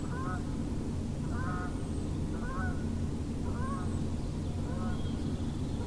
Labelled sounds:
Canada Goose (Branta canadensis)
- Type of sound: call, flight call
- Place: Loosbroek, Bernheze, Noord-Brabant, Netherlands
- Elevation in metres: 10
- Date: 2021-05-02 06:25